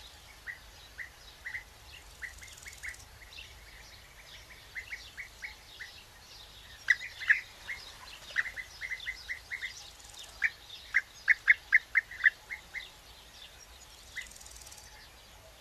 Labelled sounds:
European Bee-eater (Merops apiaster)